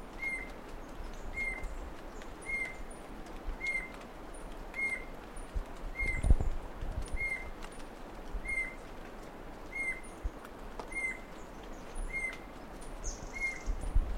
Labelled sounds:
White-bellied Antpitta (Grallaria hypoleuca)
- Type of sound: song - call - song